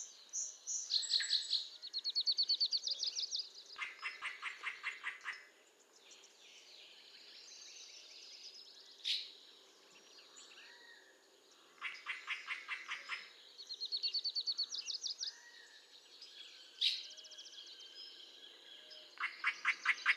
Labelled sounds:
Yellow-breasted Chat (Icteria virens)
- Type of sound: song